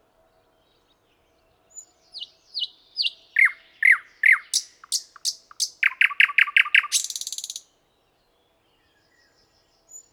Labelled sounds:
Thrush Nightingale (Luscinia luscinia)
- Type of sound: song